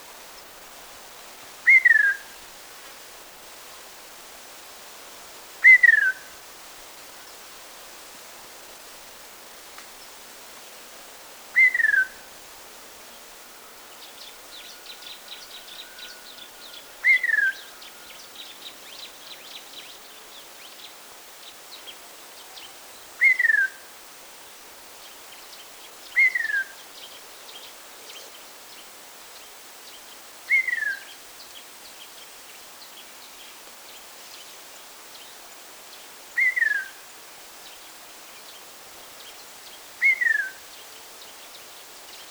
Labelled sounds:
Chestnut-capped Babbler (Timalia pileata)
- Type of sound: call
- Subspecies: pileata
- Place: Cigombong, Bogor, Jawa Barat, Indonesia
- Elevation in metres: 480
- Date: 1997-11-12 10:30